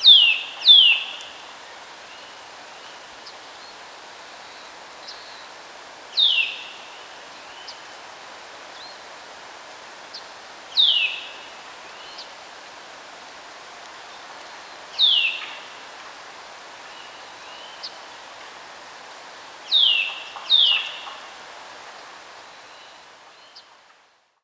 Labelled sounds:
Eurasian Nuthatch (Sitta europaea)
- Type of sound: song